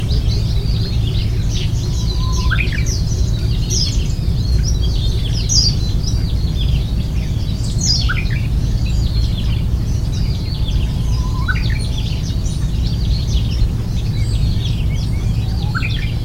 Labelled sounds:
Manchurian Bush Warbler (Horornis canturians)
- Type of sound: song
- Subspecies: borealis
- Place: Hanoi, Vietnam
- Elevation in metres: 20
- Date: 2015-03-18 11:00
- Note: heard in an open wooded area with dense undergrowth